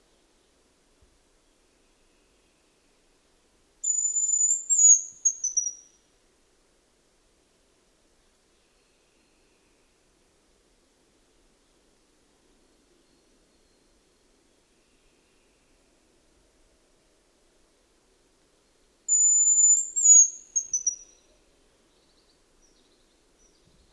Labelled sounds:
Hazel Grouse (Tetrastes bonasia)
- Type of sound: song